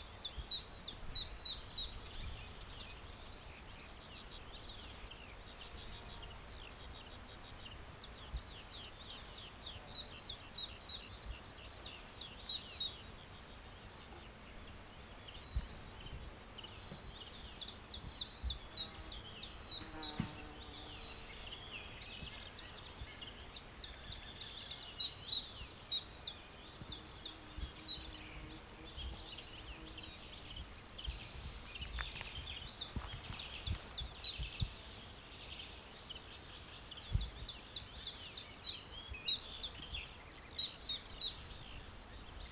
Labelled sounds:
Common Chiffchaff (Phylloscopus collybita)
- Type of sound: song